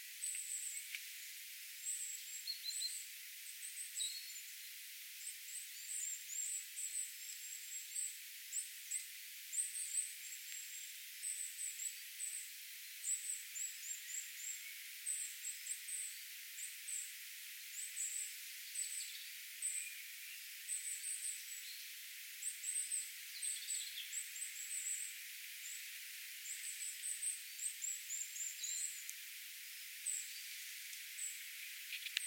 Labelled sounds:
Common Firecrest (Regulus ignicapilla)
- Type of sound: call